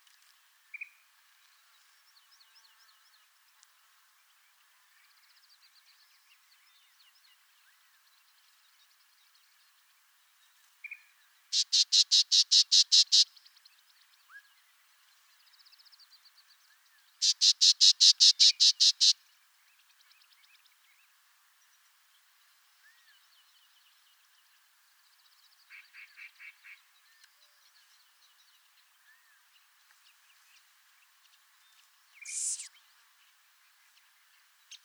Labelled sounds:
Black-tailed Gnatcatcher (Polioptila melanura)
- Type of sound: song